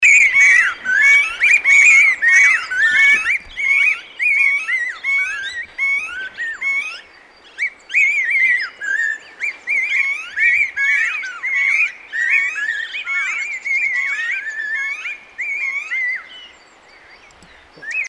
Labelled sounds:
Spotted Laughingthrush (Ianthocincla ocellata)
- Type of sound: song
- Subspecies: ocellata
- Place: Road to Chele La, Bhutan
- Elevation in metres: 2800
- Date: 2012-11-04 11:30
- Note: A group of at least five birds moving through fir forest next to the road. Several loud blasts of duet song, pasted together here